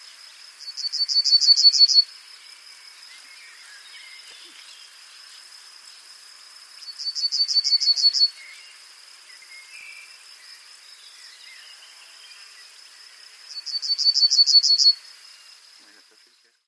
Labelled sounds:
Yellowhammer (Emberiza citrinella)
- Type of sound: song